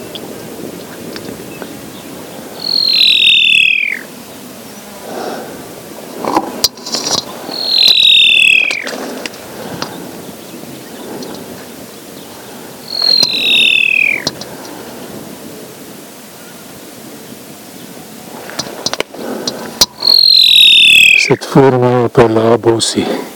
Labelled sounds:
African Rock Pipit (Anthus crenatus)